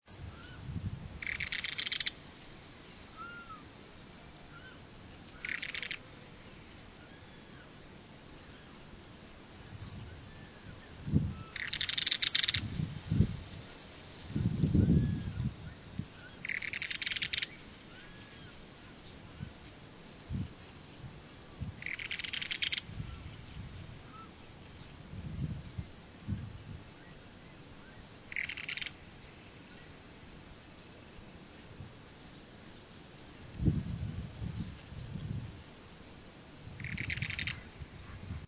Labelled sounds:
Chotoy Spinetail (Schoeniophylax phryganophilus)
- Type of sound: song
- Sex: female, male
- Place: Estancia S. Juan Poriahu, Corrientes -27.42, -57.11, Argentina
- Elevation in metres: 70
- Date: 1998-06-14 17:00
- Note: Songs or calls from a Chotoy pair in their nest. Scattered shrubs in a natural pasture